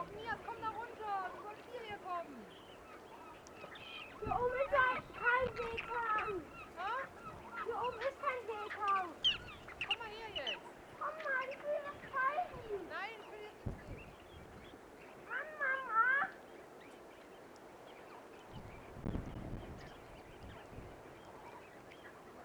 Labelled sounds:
Dunlin (Calidris alpina)